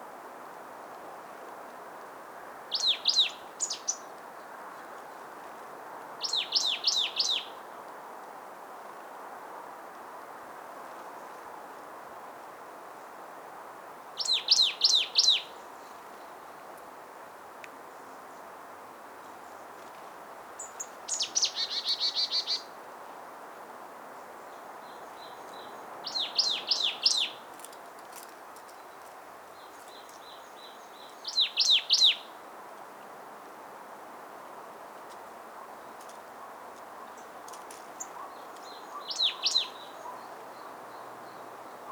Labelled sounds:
Marsh Tit (Poecile palustris)